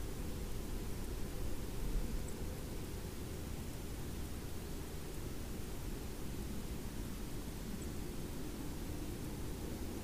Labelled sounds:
Song Thrush (Turdus philomelos)
- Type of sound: nocturnal flight call
- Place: Roosendaal, Roosendaal, Noord-Brabant, Netherlands
- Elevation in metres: 10
- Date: 2020-10-02 06:38
- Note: Vogeltrek. Opname is niet aangepast